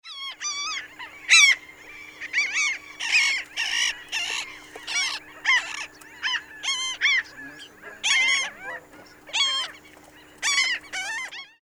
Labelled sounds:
Large-billed Tern (Phaetusa simplex)
- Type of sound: canto
- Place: Ilhas de Jaci-Paraná, Brazil
- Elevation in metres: 0
- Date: 2018-07-28 17:25